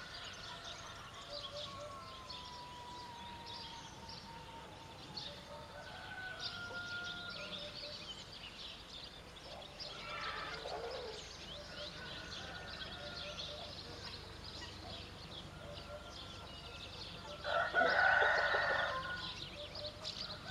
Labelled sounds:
Eurasian Hoopoe (Upupa epops)
- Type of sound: song